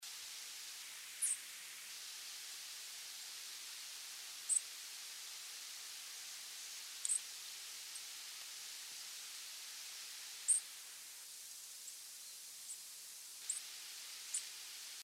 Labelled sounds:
Bolivian Brushfinch (Atlapetes rufinucha)
- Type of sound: call
- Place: Corani, Chapare, Cochabamba, Bolivia
- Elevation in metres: 3300
- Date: 2021-02-25 18:30
- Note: DCB 831-16